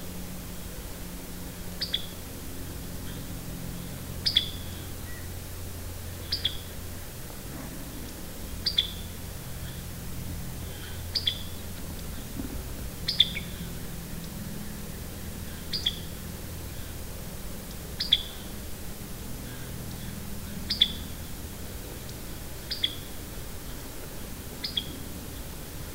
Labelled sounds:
Summer Tanager (Piranga rubra)
- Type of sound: call